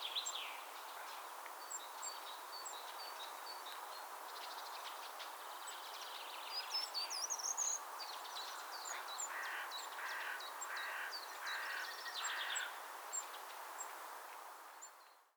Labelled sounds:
Short-toed Treecreeper (Certhia brachydactyla)